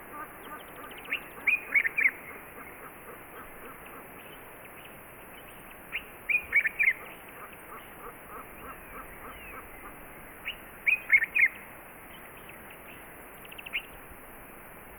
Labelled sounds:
Dark-capped Bulbul (Pycnonotus tricolor)